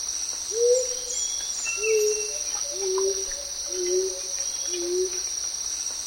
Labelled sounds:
Black-faced Coucal (Centropus melanops)
- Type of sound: call
- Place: PICOP, Bislig, Mindanao, Philippines
- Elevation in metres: 160
- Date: 2015-01-24 10:30